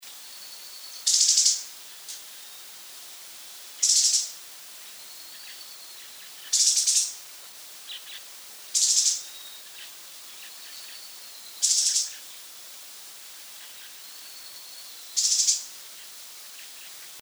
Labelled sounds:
White-bibbed Antbird (Myrmoderus loricatus)
- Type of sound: call
- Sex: female
- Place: Itatiaia National Park. Rio Maromba trail, Brazil
- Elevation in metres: 1200
- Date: 1998-06-28 08:49